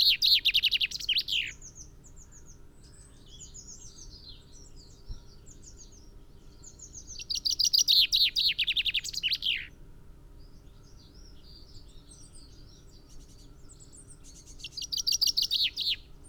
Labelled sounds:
Common Chaffinch (Fringilla coelebs)
- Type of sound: song